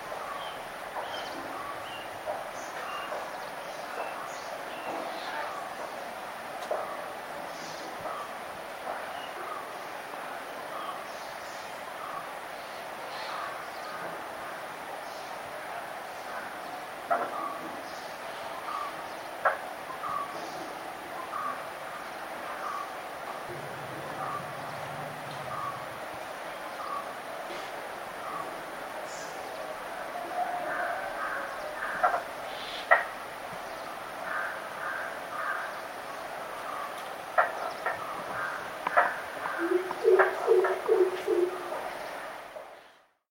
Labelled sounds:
Blue-bearded Bee-eater (Nyctyornis athertoni)
- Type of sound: call